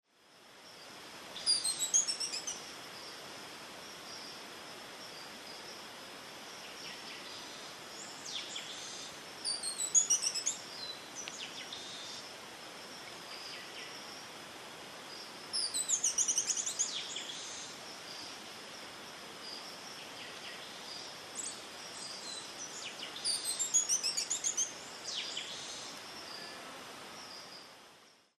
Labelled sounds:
Amazilia Hummingbird (Amazilis amazilia)
- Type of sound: song
- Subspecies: dumerilii
- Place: Reserva Natural La Ceiba (Zapotillo - Loja) El Oro de Pilares, Ecuador
- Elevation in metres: 380
- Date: 2015-04-29 07:30